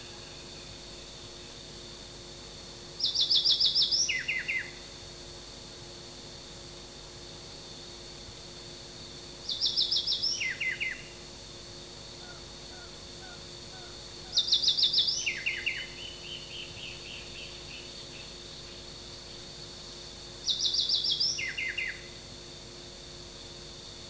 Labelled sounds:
White-breasted Wood Wren (Henicorhina leucosticta)